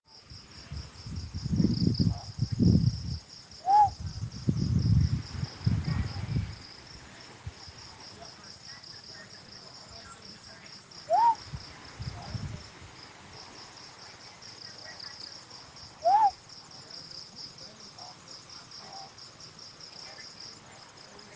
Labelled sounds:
Mantanani Scops Owl (Otus mantananensis)
- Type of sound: call
- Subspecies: cuyensis
- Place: Linapacan, Palawan, MIMAROPA, Philippines
- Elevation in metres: 20
- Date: 2023-06-08 22:00
- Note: Poor quality due to recording being made using whatsapp voice-note function. Bird responding to whistled impression of call, later flew in to investigate and observed using flashlight